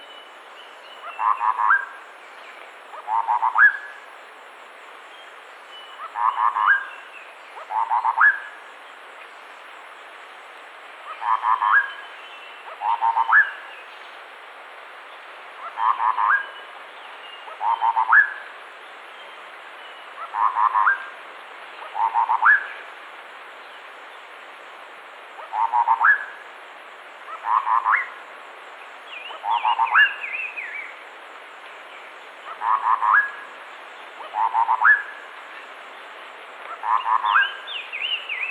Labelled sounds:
White-browed Scimitar Babbler (Pomatorhinus schisticeps)